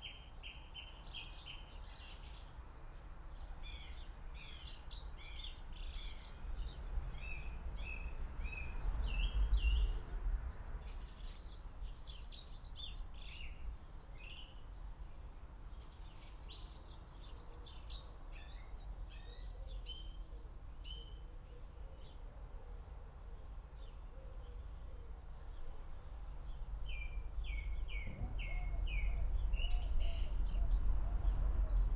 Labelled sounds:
Dunnock (Prunella modularis)